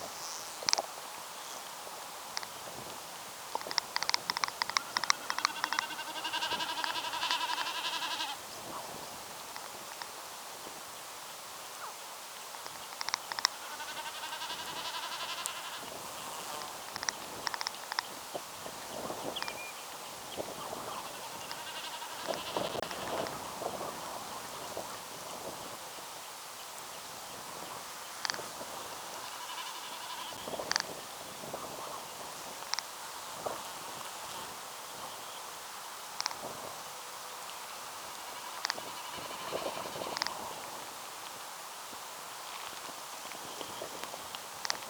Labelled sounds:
Rock Ptarmigan (Lagopus muta)
- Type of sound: call